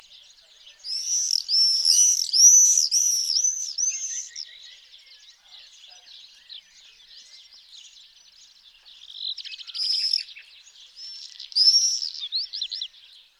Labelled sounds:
Common Swift (Apus apus)
- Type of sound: song
- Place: Arboussols, Pyrénées-Orientales, Occitanie, France
- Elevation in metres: 600
- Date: 2017-05-25 20:36